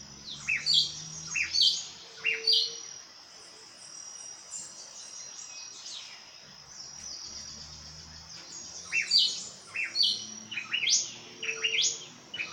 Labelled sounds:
Bay Wren (Cantorchilus nigricapillus)
- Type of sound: song